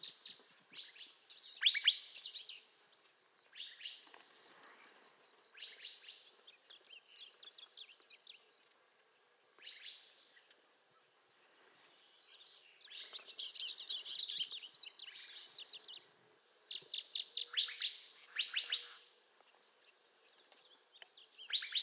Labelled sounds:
Curve-billed Thrasher (Toxostoma curvirostre)
- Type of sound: call